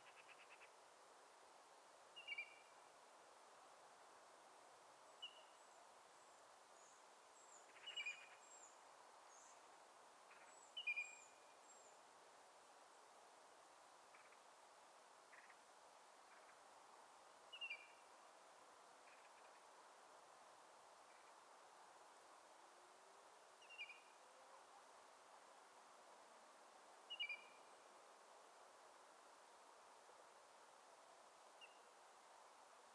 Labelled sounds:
Little Grebe (Tachybaptus ruficollis)
- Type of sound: call